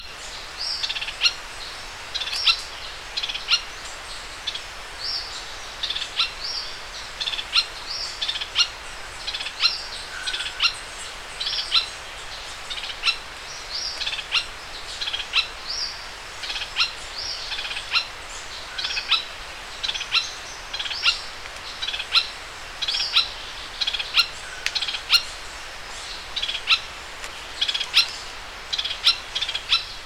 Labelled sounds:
Rufous-capped Spinetail (Synallaxis ruficapilla)
- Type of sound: song
- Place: Ubatuba - Pica Pau area, Sao Paulo, Brazil
- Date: 2004-07-25 08:30
- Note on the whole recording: ID certainty 100%. (Archiv. tape 324 side A track 9 seq. A)